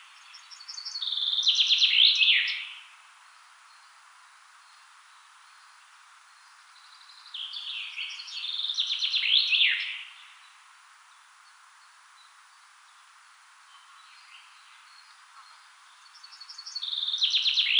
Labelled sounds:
Common Chaffinch (Fringilla coelebs)
- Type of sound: song